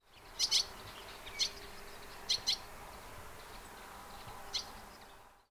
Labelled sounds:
Eurasian Tree Sparrow (Passer montanus)
- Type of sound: flight call
- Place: Tierra de La Bañeza (near Pobladura de Pelayo García), León, Castile and León, Spain
- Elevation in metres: 800
- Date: 2024-01-24 12:05